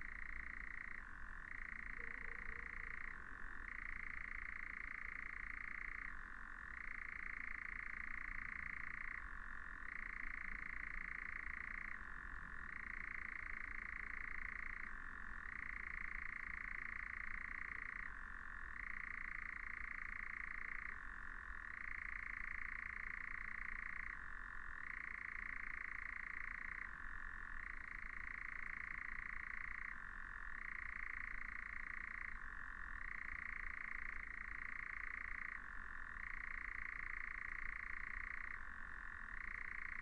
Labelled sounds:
European Nightjar (Caprimulgus europaeus)